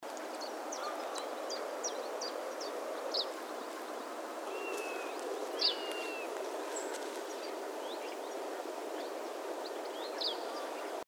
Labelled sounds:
Tawny Pipit (Anthus campestris)
- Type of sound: call, flight call
- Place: Gebrande Kamp, Milsbeek, Netherlands
- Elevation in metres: 10
- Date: 2020-08-15 06:55
- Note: First bird of the day during migration count